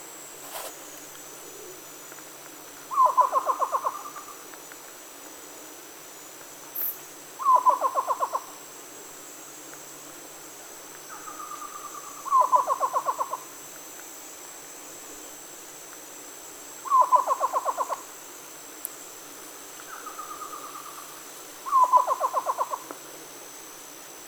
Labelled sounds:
Amazonian Antpitta (Hylopezus berlepschi)
- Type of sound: call